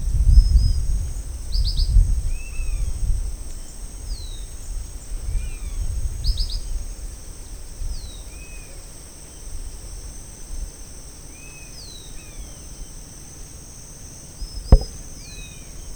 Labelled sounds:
Dusky-capped Flycatcher (Myiarchus tuberculifer)
- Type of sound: song
- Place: Tatahuicapan, Tatahuicapan, Veracruz, Mexico
- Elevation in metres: 200
- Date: 2023-12-25 17:40
- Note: Sound recorded on a pathway between farms